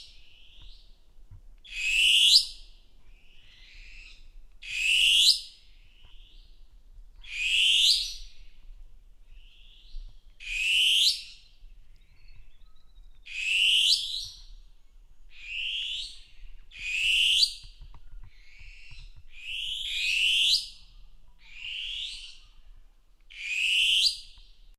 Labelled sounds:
Pacific Long-tailed Cuckoo (Urodynamis taitensis)
- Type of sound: call